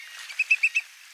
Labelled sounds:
Hudsonian Whimbrel (Numenius hudsonicus)
- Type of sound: call
- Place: Topolobampo, Ahome, Sinaloa, Mexico
- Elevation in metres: 40
- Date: 2020-03-02 08:30